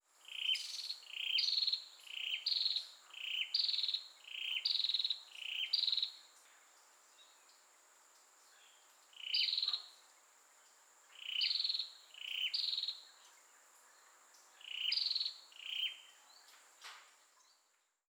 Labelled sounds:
Ashy Tailorbird (Orthotomus ruficeps)
- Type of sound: subsong
- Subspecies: cineraceus
- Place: Singapore Kranji Marshes, Singapore
- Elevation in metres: 0
- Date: 2023-04-29 13:00